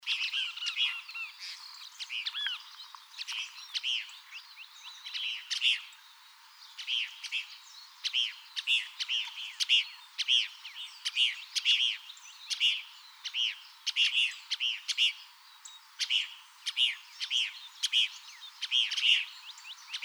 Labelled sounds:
Cassin's Kingbird (Tyrannus vociferans)
- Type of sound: call
- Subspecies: vociferans
- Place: Portal, Arizona, United States
- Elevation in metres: 1400
- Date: 2011-07-29 07:45
- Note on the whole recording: extra excited interaction calls; 2nd recording of these birds on this date